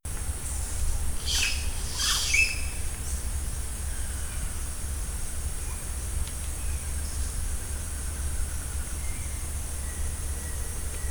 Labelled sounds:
Yellow-rumped Cacique (Cacicus cela)
- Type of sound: song
- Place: Pipeline Road, Soberania National Park, Panama
- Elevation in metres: 70
- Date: 2017-05-06 09:09